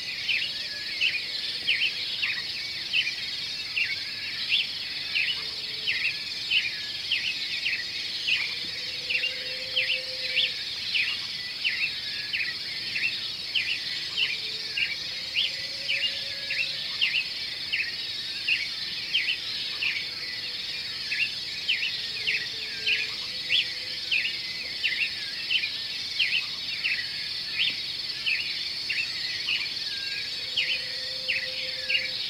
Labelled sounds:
Tooth-billed Tanager (Piranga lutea)
- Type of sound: song